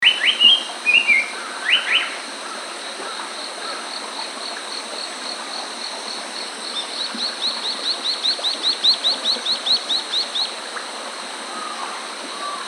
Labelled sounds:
Japanese Paradise Flycatcher (Terpsiphone atrocaudata)
- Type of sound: song
- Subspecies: illex
- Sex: male
- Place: Oku area, Kunigami, Okinawa Prefecture, Japan
- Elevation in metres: 190
- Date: 2013-06-13 08:54
- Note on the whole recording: Same male as on XC156131